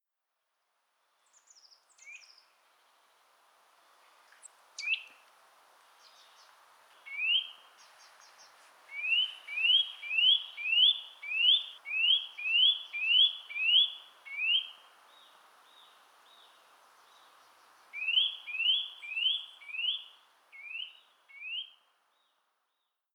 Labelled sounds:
Eurasian Nuthatch (Sitta europaea)
- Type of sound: song
- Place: Doetinchem, Doetinchem, Gelderland, Netherlands
- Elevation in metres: 30
- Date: 2018-03-24 11:23